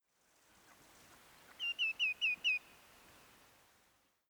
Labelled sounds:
Common Greenshank (Tringa nebularia)
- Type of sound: call
- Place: Gmina Rydzyna (near Dąbcze), leszczyński, wielkopolskie, Poland
- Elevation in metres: 90
- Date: 2020-08-14 18:10